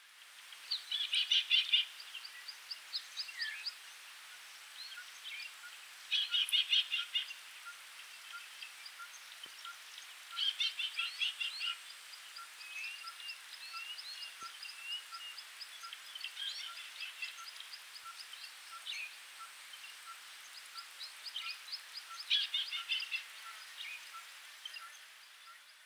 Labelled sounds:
Fox Kestrel (Falco alopex)
- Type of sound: call
- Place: Gashiga, Garoua, North, Cameroon
- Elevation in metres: 340
- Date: 2017-06-11 12:00
- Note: Distant bird calling several times in flight, near presumed breeding site on cliff. Volume of recording substantially increased